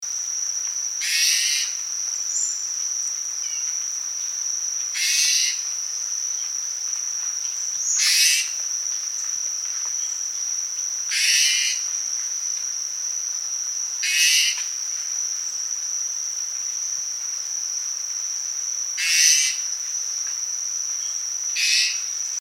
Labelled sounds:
Varied Solitaire (Myadestes coloratus)
- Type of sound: call
- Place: Cerro Pirre (ridge), Panama
- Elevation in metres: 1100
- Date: 2016-12-14